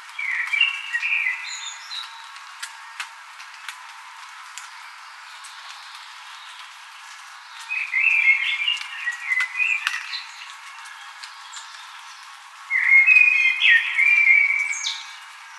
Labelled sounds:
Common Blackbird (Turdus merula)
- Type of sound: song